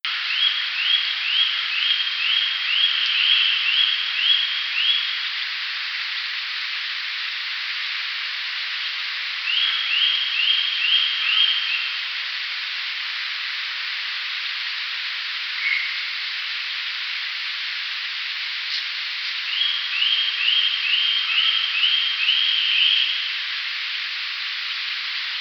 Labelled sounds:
Eurasian Nuthatch (Sitta europaea)
- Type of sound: call
- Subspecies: asiatica
- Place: Baikal Ringing Station, Tankhoy, Irkutsk, Russian Federation
- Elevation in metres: 440
- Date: 2018-06-09 15:38